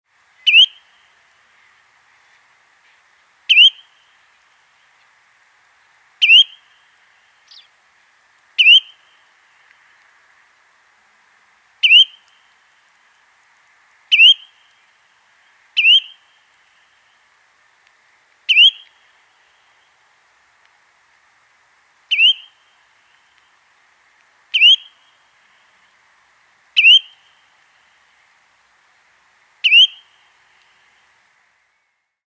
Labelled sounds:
Spotted Redshank (Tringa erythropus)
- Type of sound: call
- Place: Gmina Baranów (near Baranów), powiat grodziski, Mazowieckie, Poland
- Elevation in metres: 90
- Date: 2020-08-28 06:00